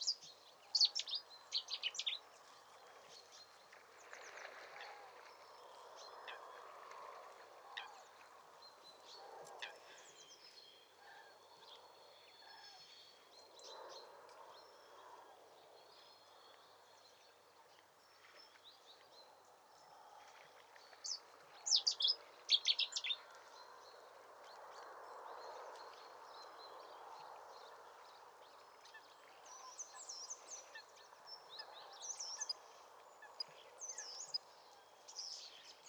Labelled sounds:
Cetti's Warbler (Cettia cetti)